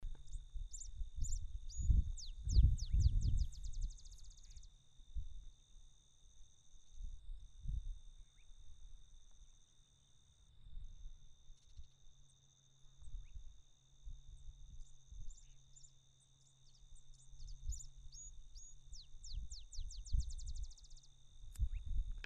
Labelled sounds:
Botteri's Sparrow (Peucaea botterii)
- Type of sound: song
- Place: Brown Canyon Ranch, Cochise County, Arizona, United States
- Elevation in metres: 1500
- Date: 2016-08-01 06:30